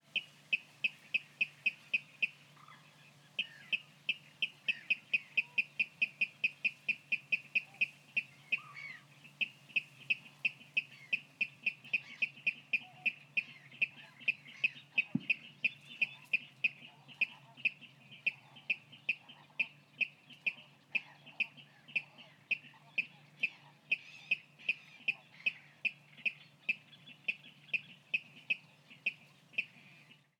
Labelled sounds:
Water Rail (Rallus aquaticus)
- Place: Point d'observation ornithologique (near Arles), Bouches-du-Rhône, Provence-Alpes-Côte d'Azur, France
- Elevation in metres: 0
- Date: 2021-05-29 10:00